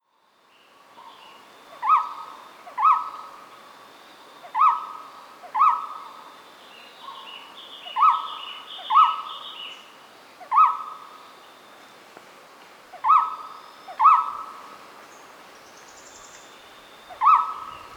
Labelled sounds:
Golden-throated Barbet (Psilopogon franklinii)
- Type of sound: song
- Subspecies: ramsayi
- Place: Jeep track 2km NE of Sun Ju, Doi Lang, Thailand
- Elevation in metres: 2100
- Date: 2019-02-20 15:29